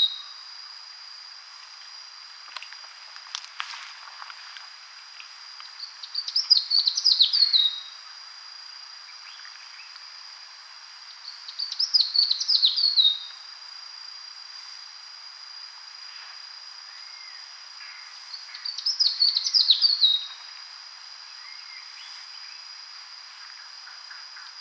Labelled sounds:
Green Crombec (Sylvietta virens)
- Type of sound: song